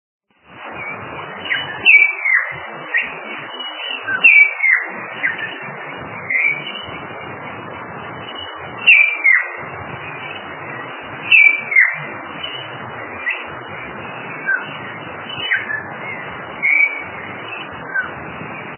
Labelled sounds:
Rosy Thrush-tanager (Rhodinocichla rosea)
- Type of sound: song
- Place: cordoncillo de volcan de Puntarenas, Costa Rica
- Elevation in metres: 750
- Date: 2016-04-17 07:00